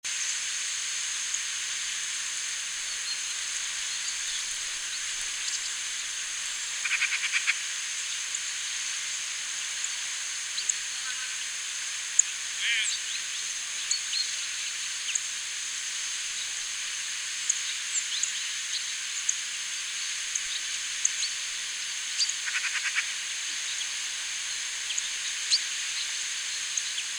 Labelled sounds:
Rustic Bunting (Emberiza rustica)
- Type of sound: flight call
- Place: Horns Båtvarv, Sweden
- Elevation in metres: 0
- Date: 2023-09-24 08:42